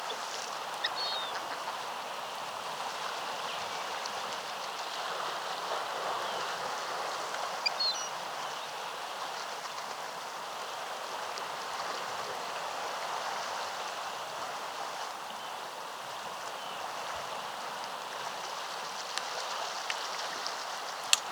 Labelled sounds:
Iceland Gull (Larus glaucoides)
- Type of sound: call
- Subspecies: glaucoides
- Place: Blönduós, Northwestern Region, Iceland
- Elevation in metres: 0
- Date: 2018-07-25 10:00